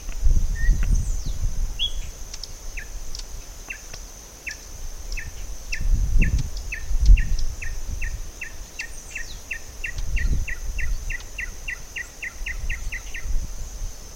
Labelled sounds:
Black-striped Sparrow (Arremonops conirostris)
- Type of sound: song
- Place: Finca Ardea Alba Robles, Jinotega, Nicaragua
- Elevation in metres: 950
- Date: 2015-08-20 07:30
- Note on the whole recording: Semiopen area with scattered trees at a lake side